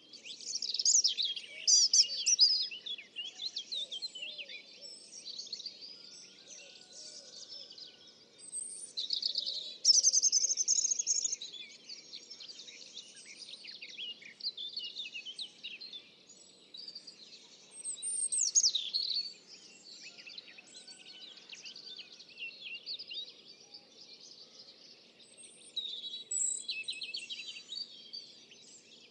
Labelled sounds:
European Robin (Erithacus rubecula)
- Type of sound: song